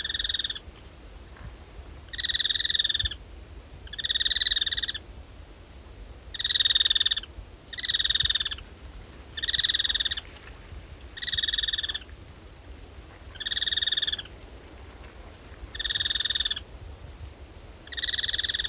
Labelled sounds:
Loja Tapaculo (Scytalopus androstictus)
- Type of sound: call